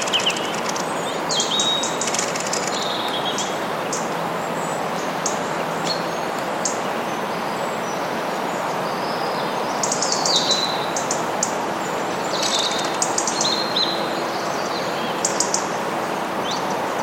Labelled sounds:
Mistle Thrush (Turdus viscivorus)
- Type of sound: call